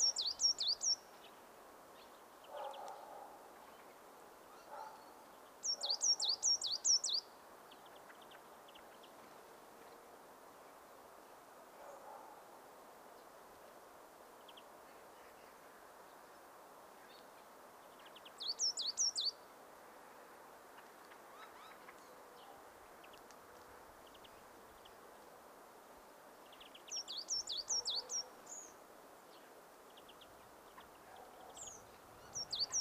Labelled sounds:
Coal Tit (Periparus ater)
- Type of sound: song